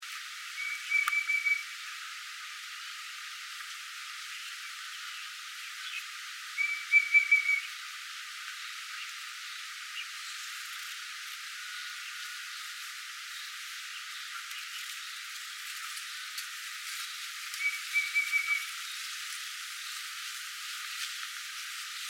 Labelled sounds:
Rufous-capped Babbler (Cyanoderma ruficeps)
- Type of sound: song
- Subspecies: davidi
- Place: Qianqiao, Yingde, Qingyuan Shi, Guangdong Sheng, China
- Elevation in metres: 30
- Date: 2016-02-27 17:00